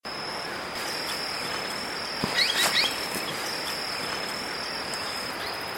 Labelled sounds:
Saffron-headed Parrot (Pyrilia pyrilia)
- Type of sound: call
- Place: Altamira, Bolívar, Barinas, Venezuela
- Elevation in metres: 700
- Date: 2000-09-30 00:00